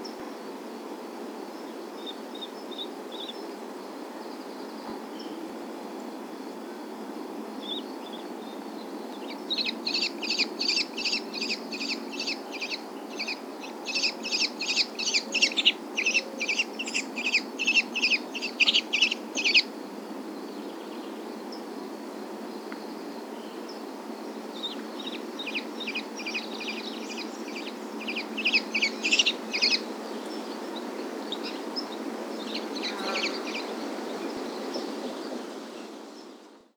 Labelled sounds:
American Kestrel (Falco sparverius)